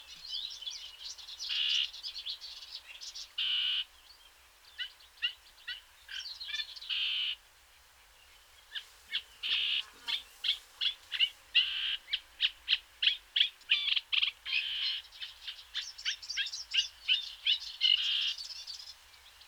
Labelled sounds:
Eurasian Reed Warbler (Acrocephalus scirpaceus)
- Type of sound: call, song
- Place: Frossay, Loire-Atlantique, Pays de la Loire, France
- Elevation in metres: 0
- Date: 2017-06-04 08:44